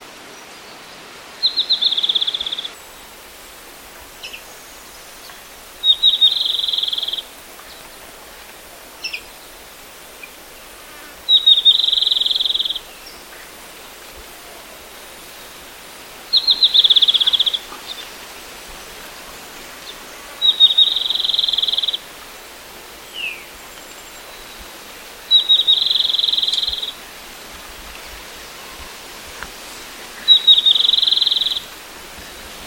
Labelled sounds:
Banda Myzomela (Myzomela boiei)
- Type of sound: song
- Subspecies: annabellae
- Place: Babar, Maluku, Indonesia
- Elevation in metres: 50
- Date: 2014-10-17 15:30